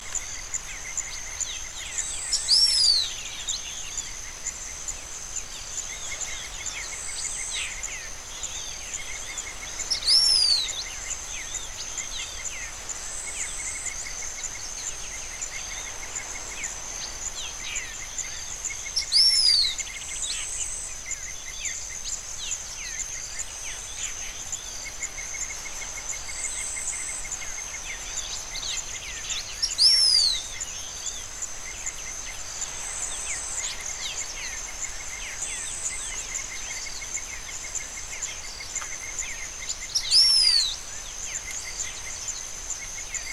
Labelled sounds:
White-tailed Nightjar (Hydropsalis cayennensis)
- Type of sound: song
- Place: Peninsula de Araya, Sucre 0 -, Venezuela
- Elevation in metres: 100
- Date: 2003-07-28 05:30